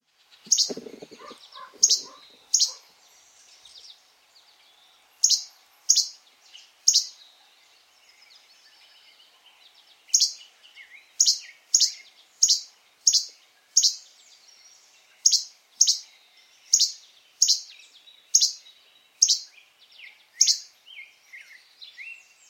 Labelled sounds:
Least Flycatcher (Empidonax minimus)
- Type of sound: song
- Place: Newton Reservoir, Newton, Cache County, United States
- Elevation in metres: 1500
- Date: 2015-06-04 11:35
- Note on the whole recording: One of three present in the area. eBird checklist